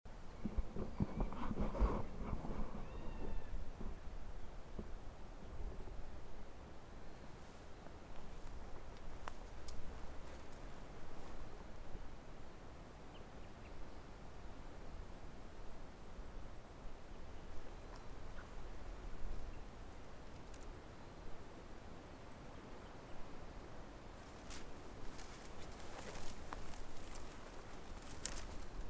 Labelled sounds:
Gilded Sapphire (Hylocharis chrysura)
- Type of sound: song
- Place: Estancia San Simon (ruta 174), Santo Tome, Corrientes, Argentina
- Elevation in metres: 50
- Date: 2011-09-07